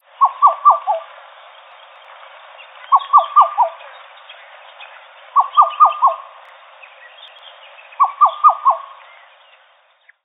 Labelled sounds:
Madagascar Cuckoo (Cuculus rochii)
- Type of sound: call
- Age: adult
- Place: Mangaung (near Soutpan), Motheo, Free State, South Africa
- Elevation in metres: 1300
- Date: 2020-12-14 08:30
- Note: Way out of range bird calling from acacia thornveld near to large dam